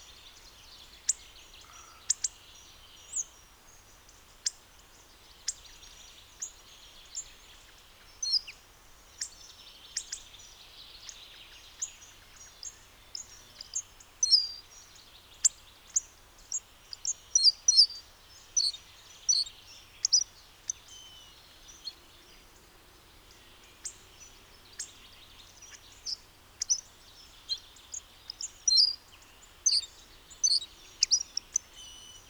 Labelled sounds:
Hawfinch (Coccothraustes coccothraustes)
- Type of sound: song